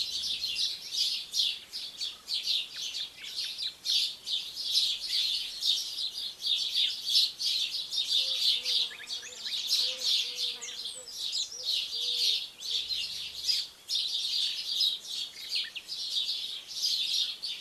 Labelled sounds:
House Sparrow (Passer domesticus)